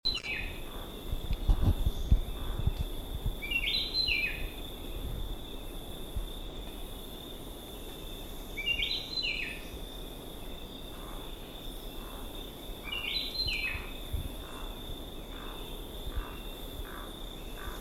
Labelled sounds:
Grey-breasted Wood Wren (Henicorhina leucophrys)
- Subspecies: leucophrys
- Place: SFF Otún Quimbaya, vereda La Suiza, Colombia
- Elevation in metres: 1950
- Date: 2001-07-04